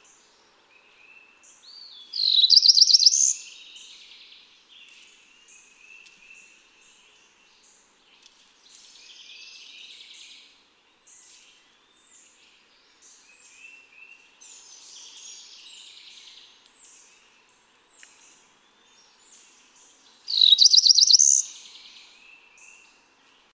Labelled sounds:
Cerulean Warbler (Setophaga cerulea)
- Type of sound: song